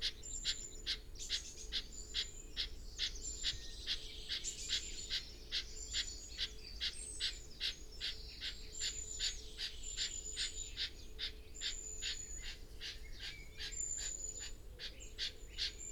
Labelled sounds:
Red-legged Partridge (Alectoris rufa)
- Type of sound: call